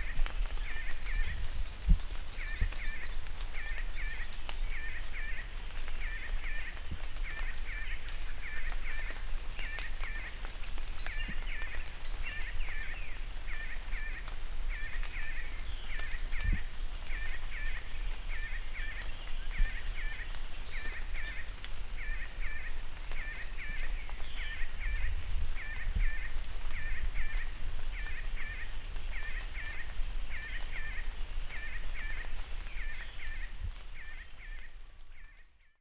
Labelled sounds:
Yellow-browed Camaroptera (Camaroptera superciliaris)
- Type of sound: song